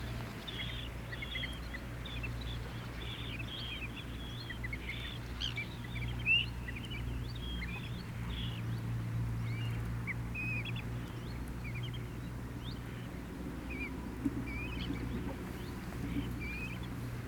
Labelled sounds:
Dunlin (Calidris alpina)
- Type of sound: call
- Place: Vorpommern-Greifswald (near Peenemünde), Mecklenburg-Vorpommern, Germany
- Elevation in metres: 0
- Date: 2023-09-24 07:32